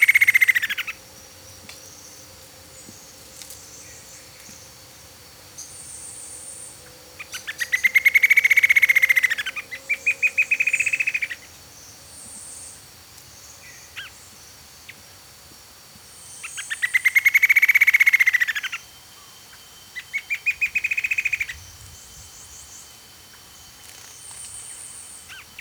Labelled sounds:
Bahia Antwren (Herpsilochmus pileatus)
- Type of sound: song